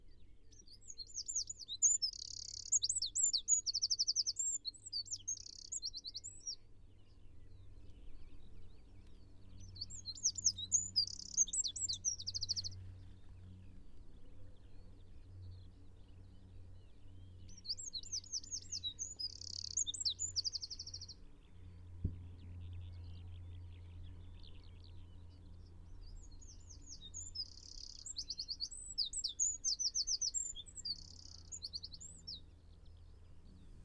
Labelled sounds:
Eurasian Wren (Troglodytes troglodytes)
- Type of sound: song
- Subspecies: troglodytes
- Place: Ryedale District (near West Lutton), North Yorkshire, England, United Kingdom
- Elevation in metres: 90
- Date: 2018-03-30 06:25